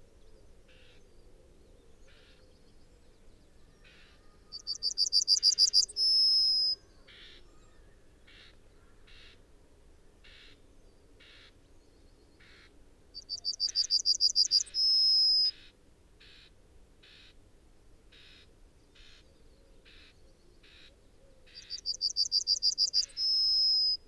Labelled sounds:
Yellowhammer (Emberiza citrinella)
- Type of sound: song